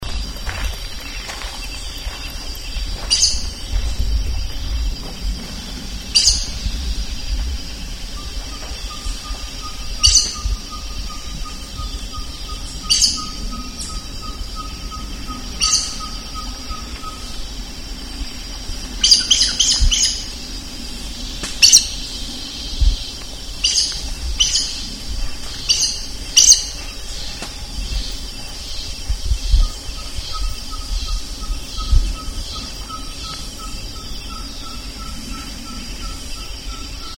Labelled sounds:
Collared Aracari (Pteroglossus torquatus)
- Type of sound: song
- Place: Rio Claro, Doradal, Antioquia, Colombia
- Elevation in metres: 1500
- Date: 2009-07-04 08:00